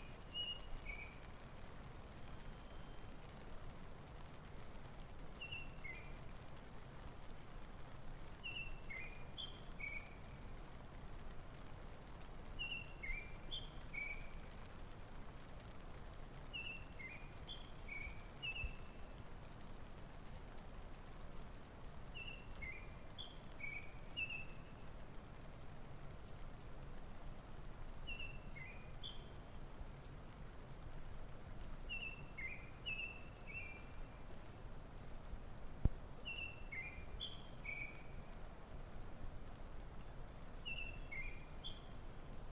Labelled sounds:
American Robin (Turdus migratorius)
- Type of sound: song